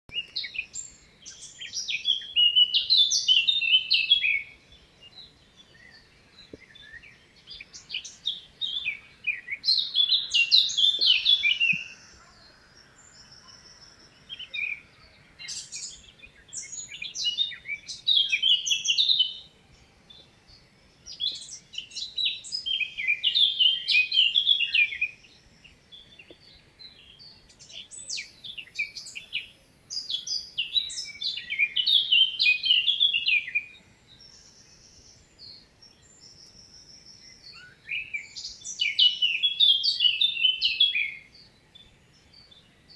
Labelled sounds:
Eurasian Blackcap (Sylvia atricapilla)
- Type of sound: song
- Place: Brandenburg (near Heidesee), Brandenburg, Germany
- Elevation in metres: 30
- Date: 2017-06-21 04:10